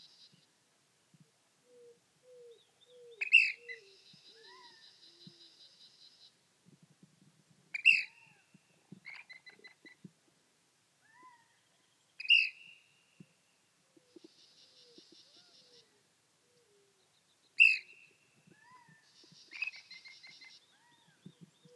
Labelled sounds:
Greater Roadrunner (Geococcyx californianus)
- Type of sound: song